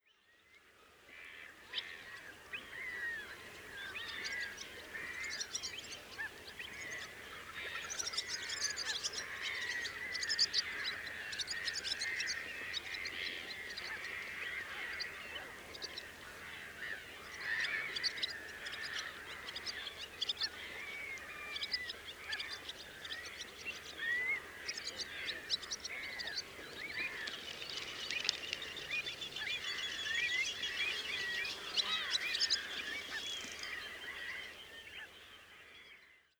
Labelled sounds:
Barn Swallow (Hirundo rustica)
- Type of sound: song
- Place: Sint Jacobiparochie, Waadhoeke, Friesland, Netherlands
- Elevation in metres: 0
- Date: 2022-09-11 8:49